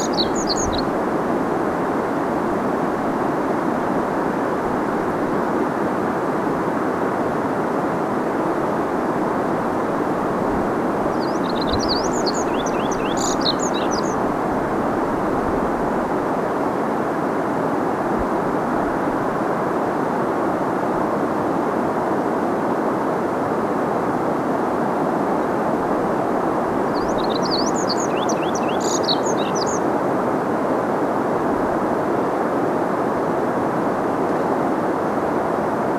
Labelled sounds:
Olive-backed Pipit (Anthus hodgsoni)
- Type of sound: song